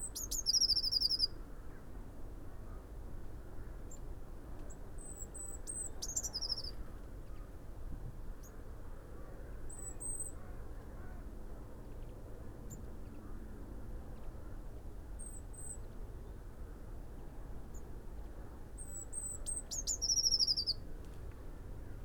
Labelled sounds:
Eurasian Blue Tit (Cyanistes caeruleus)
- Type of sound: call